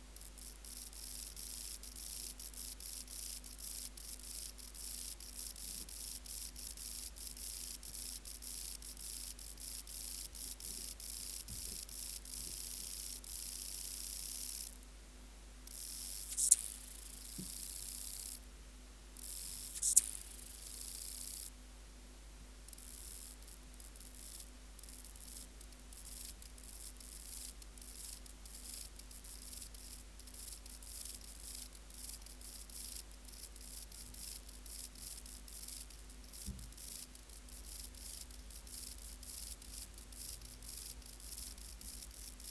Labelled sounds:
Chorthippus karelini
- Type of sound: courtship song